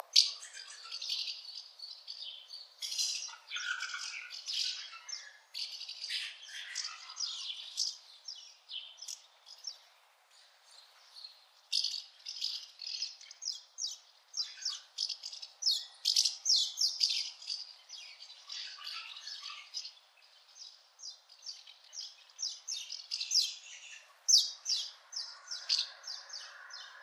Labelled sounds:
Common House Martin (Delichon urbicum)
- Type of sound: call, flight call
- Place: Oder-Spree (near Storkow (Mark)), Brandenburg, Germany
- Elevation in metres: 40
- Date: 2020-05-17 14:02